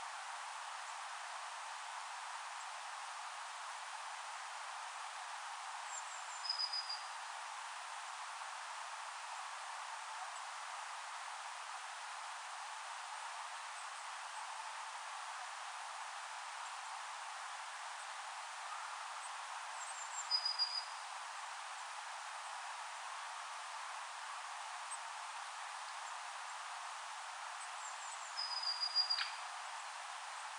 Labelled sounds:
Eurasian Blue Tit (Cyanistes caeruleus)
- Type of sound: call